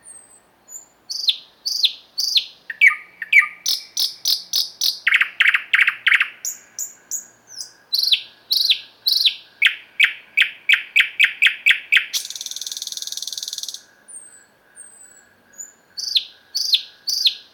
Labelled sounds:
Thrush Nightingale (Luscinia luscinia)
- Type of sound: song